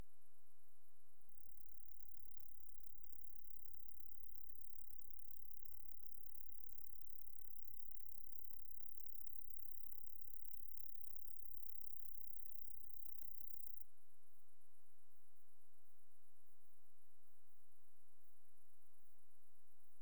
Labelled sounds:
Roesel’s Bush-cricket (Roeseliana roeselii)
- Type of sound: calling song
- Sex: male
- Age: adult
- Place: Vaals, Vijlen, Netherlands
- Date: 2023-09-02 22:28